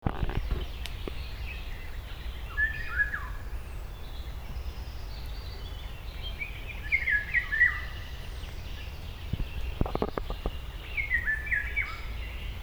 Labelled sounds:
Eurasian Golden Oriole (Oriolus oriolus)
- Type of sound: song
- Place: Visingsö Svensgården, Jönköping Municipality, Jönköpings län, Sweden
- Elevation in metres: 110
- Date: 2020-06-07 14:30